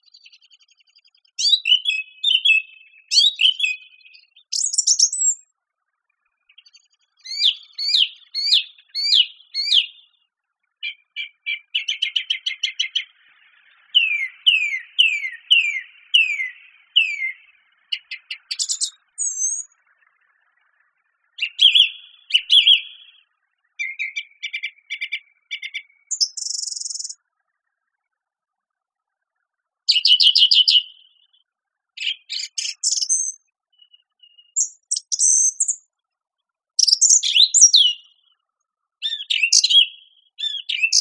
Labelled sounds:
Song Thrush (Turdus philomelos)
- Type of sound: song